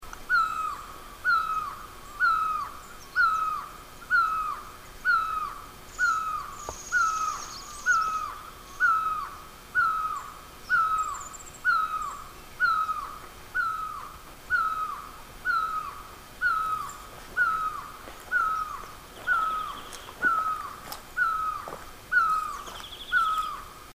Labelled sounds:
Great Barbet (Psilopogon virens)
- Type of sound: song
- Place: Mount Victoria, Myanmar
- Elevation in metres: 2500
- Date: 2011-01-15 08:30